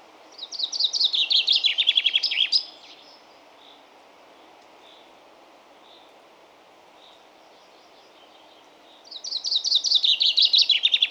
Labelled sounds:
Common Chaffinch (Fringilla coelebs)
- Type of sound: song